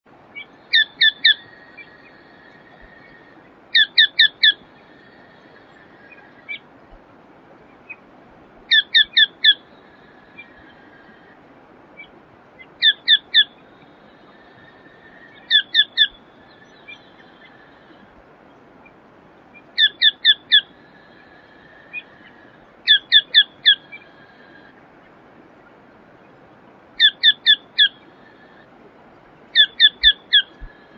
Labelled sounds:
Tschudi's Tapaculo (Scytalopus acutirostris)
- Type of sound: song
- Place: Puente Carrizales area, Satipo Road, Junin, Peru
- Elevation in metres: 3500
- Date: 2010-02-18